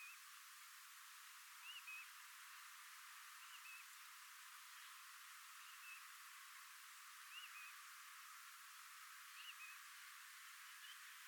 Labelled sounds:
Bar-tailed Godwit (Limosa lapponica)
- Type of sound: nocturnal flight call